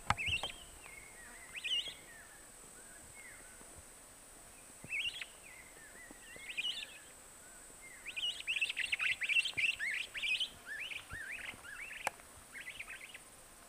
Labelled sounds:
Lesser Blue-eared Starling (Lamprotornis chloropterus)
- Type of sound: call
- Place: Simandou, Guinea
- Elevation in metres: 1500
- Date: 2022-03-03 17:30
- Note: ID James Bradley. Thanks to him